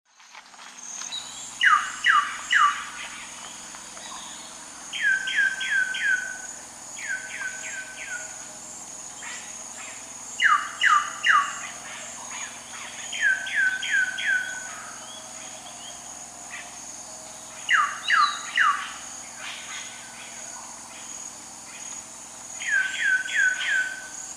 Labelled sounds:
Solitary Cacique (Cacicus solitarius)
- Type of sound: song
- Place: Orellana: Laguna Añangu ('Napo Wildlife Center'), s-bank Río Napo, Ecuador
- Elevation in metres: 235
- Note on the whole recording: Moore et al. 2013: Bird Sounds of Ecuador DVD 2 birds countersinging